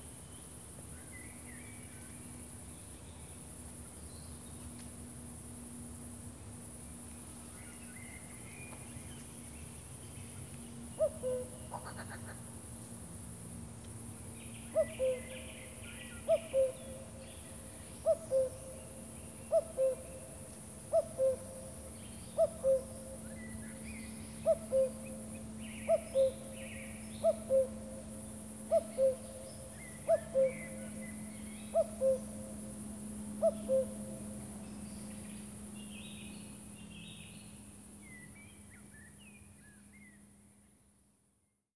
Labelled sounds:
Common Cuckoo (Cuculus canorus)